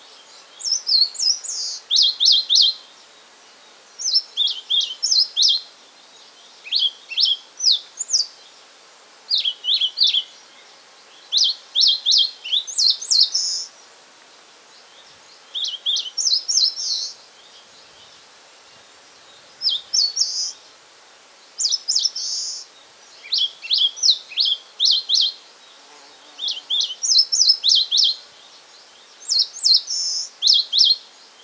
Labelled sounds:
Eastern Crowned Warbler (Phylloscopus coronatus)
- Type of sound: song